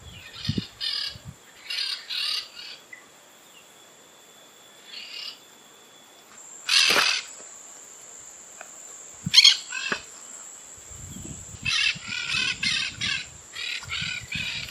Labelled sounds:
Peach-fronted Parakeet (Eupsittula aurea)
- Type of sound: song
- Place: Santa Rita do Novo Destino, Goiás, Chácara Jayrson, Brazil
- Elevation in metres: 500
- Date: 2018-12-26 11:26